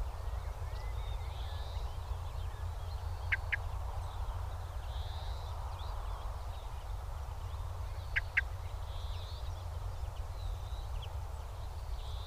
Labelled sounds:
Common Blackbird (Turdus merula)
- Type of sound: call